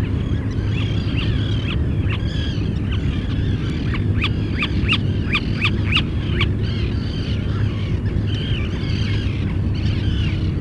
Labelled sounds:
Semipalmated Plover (Charadrius semipalmatus)
- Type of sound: call